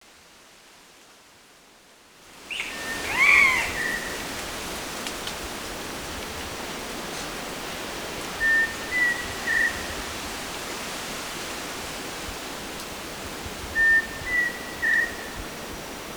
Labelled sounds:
Pheasant Cuckoo (Dromococcyx phasianellus)
- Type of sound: song
- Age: adult
- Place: Parque Provincial Cruce Caballero, San Pedro, Misiones, Argentina
- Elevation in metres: 650
- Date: 2012-08-23 17:30
- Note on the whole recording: Individuo vocalizando cerca de la zona de acceso al parque, en sucesión secundaria, estuvo en el sector entre el 19 y 24 de agosto de 2012